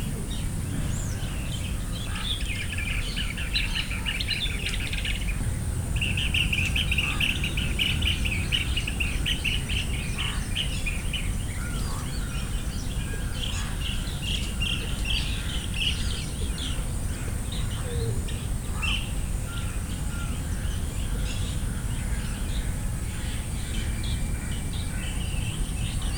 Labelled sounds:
Blue-tailed Bee-eater (Merops philippinus)
- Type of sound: call